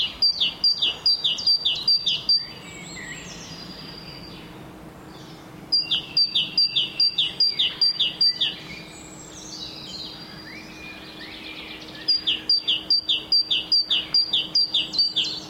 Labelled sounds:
Great Tit (Parus major)
- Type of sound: song
- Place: Kotten, Winterswijk, Gelderland, Netherlands
- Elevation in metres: 40
- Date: 2017-03-28 08:00